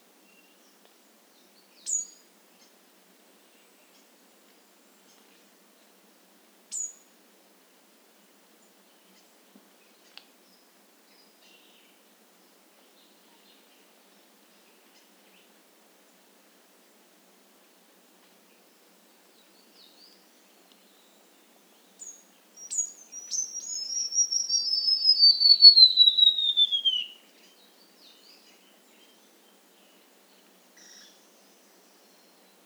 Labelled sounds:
White-rimmed Warbler (Myiothlypis leucoblephara)